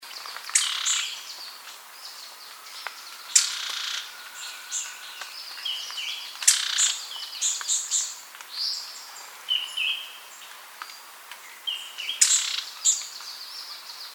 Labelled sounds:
Rufous-capped Spinetail (Synallaxis ruficapilla)
- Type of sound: call
- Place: Itatiaia NP, RJ, Brazil
- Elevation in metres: 1150
- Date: 2005-05-24 12:10